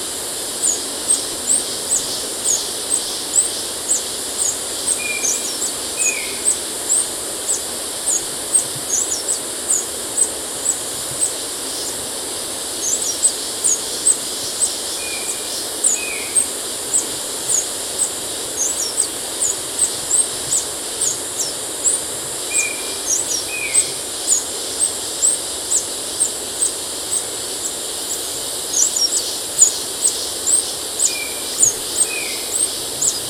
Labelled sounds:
Stripe-throated Hermit (Phaethornis striigularis)
- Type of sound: song